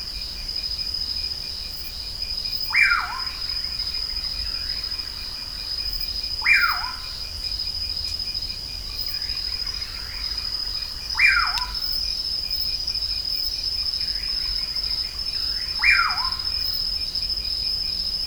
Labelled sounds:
Pauraque (Nyctidromus albicollis)
- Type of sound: song